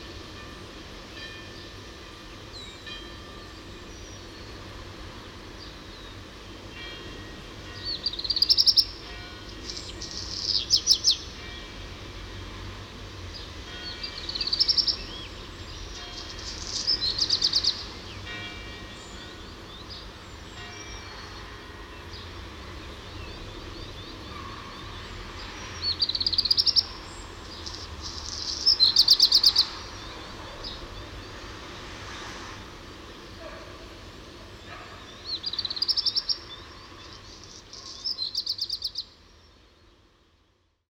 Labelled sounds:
Black Redstart (Phoenicurus ochruros)
- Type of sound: song